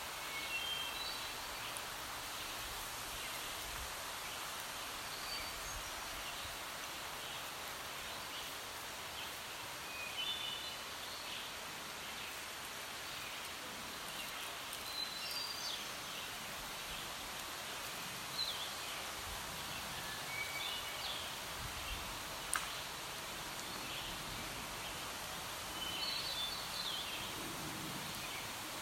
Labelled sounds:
Hermit Thrush (Catharus guttatus)
- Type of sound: song